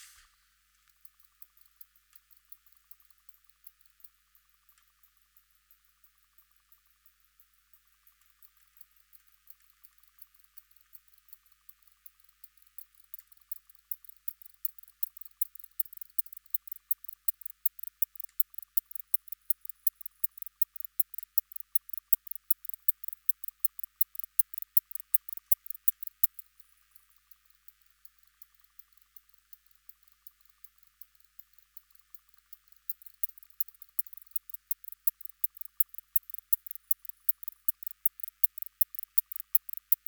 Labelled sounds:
Hvar Saw Bush-cricket (Barbitistes kaltenbachi)
- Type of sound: calling song
- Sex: male
- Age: adult
- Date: 2006-06-04
- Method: studio recording
- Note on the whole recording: original filename: BAKA0612.wav, 1 kHz Hochpass